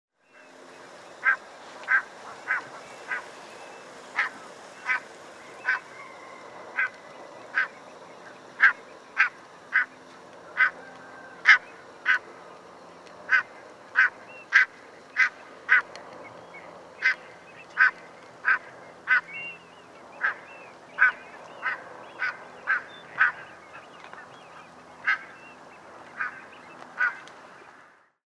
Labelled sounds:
Barnacle Goose (Branta leucopsis)
- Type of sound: flight call
- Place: Doelpolder, Doel, Oost-Vlaanderen, Belgium
- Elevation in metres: 0
- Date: 2018-01-30 14:30